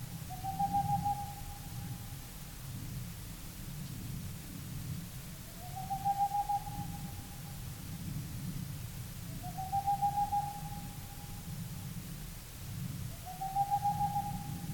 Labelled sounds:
Boreal Owl (Aegolius funereus)
- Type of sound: song